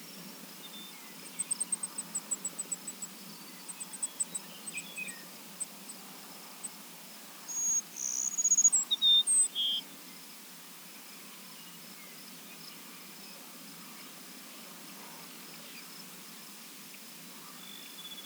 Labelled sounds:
Cassin's Sparrow (Peucaea cassinii)